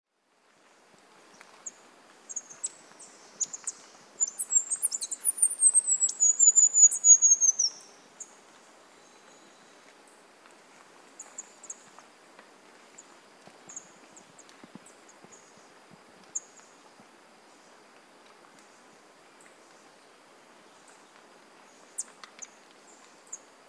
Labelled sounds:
Golden-eyed Flowerpiercer (Diglossa glauca)
- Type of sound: call, song
- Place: RE Cerro Plateado (west border) - Cordillera del Cóndor, Ecuador
- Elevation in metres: 2000
- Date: 2016-09-05 10:30